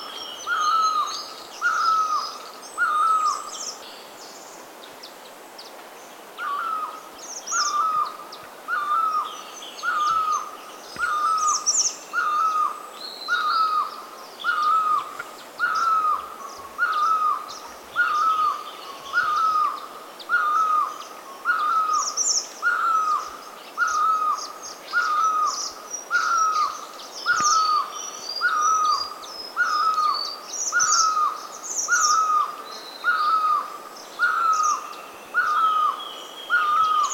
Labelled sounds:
Great Barbet (Psilopogon virens)
- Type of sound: song